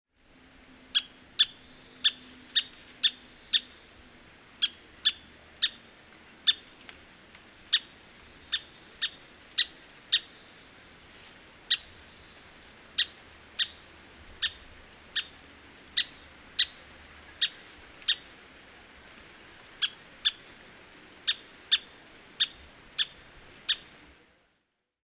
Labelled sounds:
Grey-capped Flycatcher (Myiozetetes granadensis)
- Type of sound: call
- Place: La Selva Biological Station, Sarapiqui, Heredia, Costa Rica
- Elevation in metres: 60
- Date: 2017-07-17 13:50